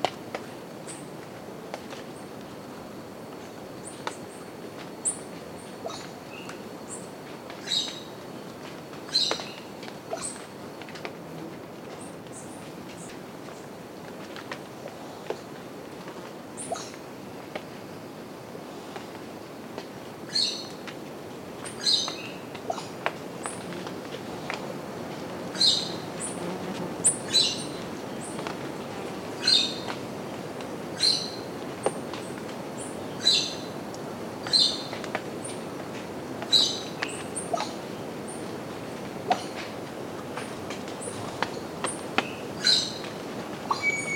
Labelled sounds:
Red-bellied Grackle (Hypopyrrhus pyrohypogaster)